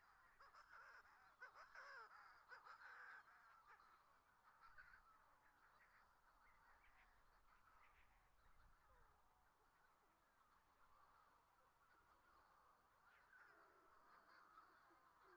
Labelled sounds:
Manx Shearwater (Puffinus puffinus)